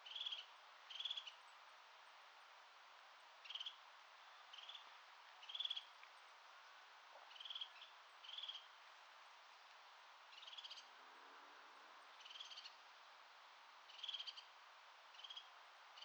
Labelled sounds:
European Crested Tit (Lophophanes cristatus)
- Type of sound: song